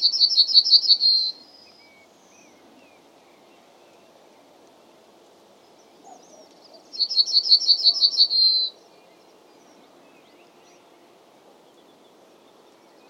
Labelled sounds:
Yellowhammer (Emberiza citrinella)